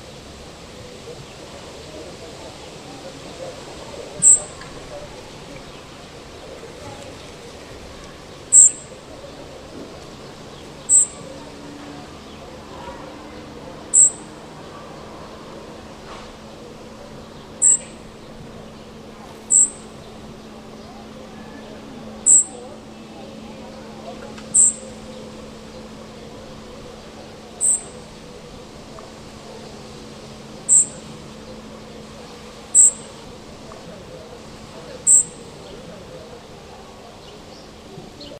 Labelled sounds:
Spotted Flycatcher (Muscicapa striata)
- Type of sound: call